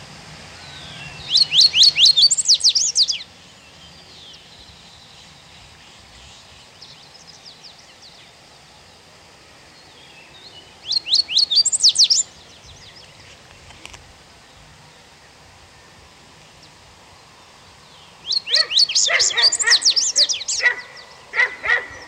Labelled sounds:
Yellow-bellied Seedeater (Sporophila nigricollis)
- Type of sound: song